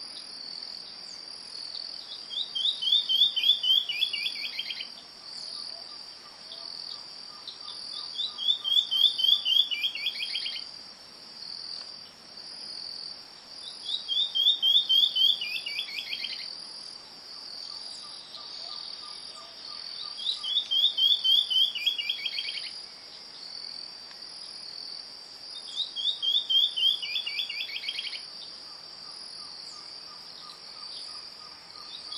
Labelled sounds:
Dusky Leaftosser (Sclerurus obscurior)